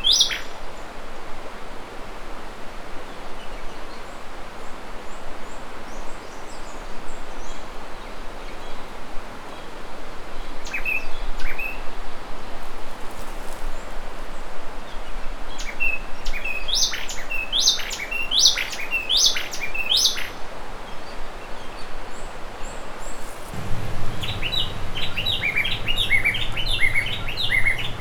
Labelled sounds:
Bay Wren (Cantorchilus nigricapillus)
- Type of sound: song